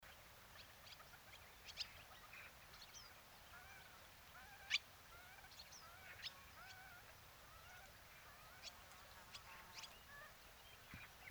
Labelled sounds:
Barn Swallow (Hirundo rustica)
- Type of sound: flight call
- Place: Alto Guadalquivir (near Villafranca de Córdoba), Córdoba, Andalucía, Spain
- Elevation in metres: 170
- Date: 2018-03-22